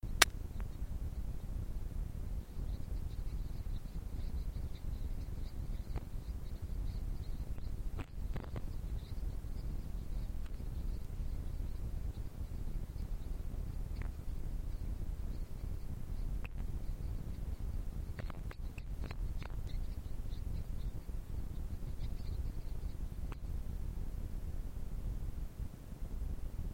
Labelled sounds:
Quailfinch (Ortygospiza atricollis)
- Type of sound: alarm call, flight call
- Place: Mara Siria Camp, Mara Triangle, Kenya
- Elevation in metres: 1800
- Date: 2014-10-24 14:30
- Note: Very windy conditions